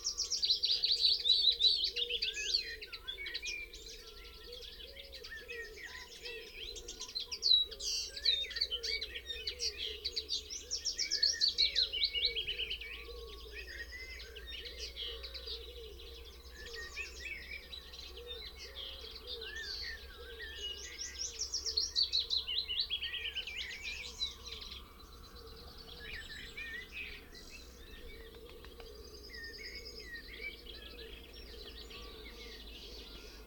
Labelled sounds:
Willow Warbler (Phylloscopus trochilus)
- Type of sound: song